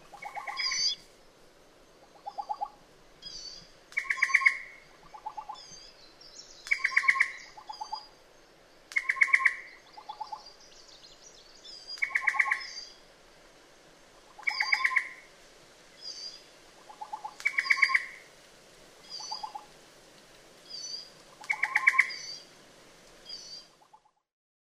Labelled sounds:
Rufous Vanga (Schetba rufa)
- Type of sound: song